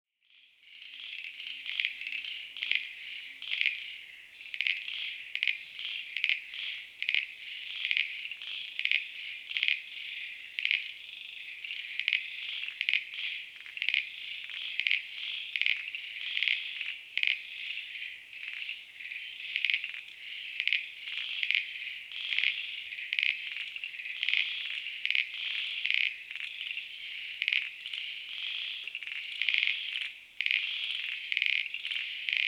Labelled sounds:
Common Froglet (Crinia signifera)
- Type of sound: advertisement call
- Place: Genowlan Rd Bridge @ Capertee River (near Glen Alice), Lithgow City Council, New South Wales, Australia
- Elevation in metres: 320
- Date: 2015-08-20 20:00